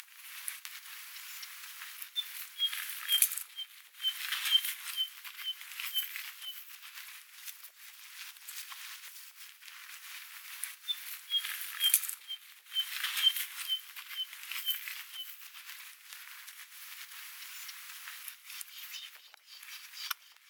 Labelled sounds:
Grey-headed Batis (Batis orientalis)
- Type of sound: song
- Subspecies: orientalis
- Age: adult
- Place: Afar Zone 3, Oromia, Ethiopia
- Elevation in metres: 950
- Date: 2019-10-25 14:30
- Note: Calls from single individual in dry bushes about 3 meters above ground